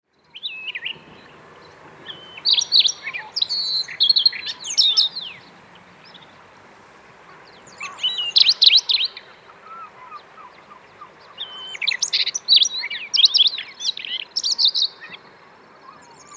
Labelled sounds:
Siberian Rubythroat (Calliope calliope)
- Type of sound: song
- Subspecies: calliope
- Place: Ugolnye Kopi, Anadyrskiy rayon, Chukotskiy, Russian Federation
- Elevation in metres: 20
- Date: 2017-06-07 08:00
- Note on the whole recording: In willow bushes at Kopi River, close to city noise. 3-4 males in the nearby area